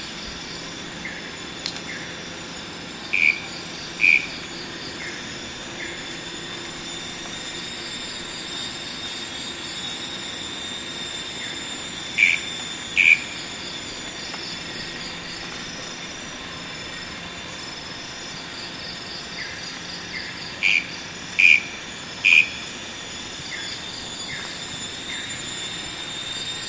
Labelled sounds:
Greater Racket-tailed Drongo (Dicrurus paradiseus)
- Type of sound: call
- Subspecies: platurus
- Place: Central Catchment Nature Reserve, Singapore
- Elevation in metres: 60
- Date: 2013-08-12 09:00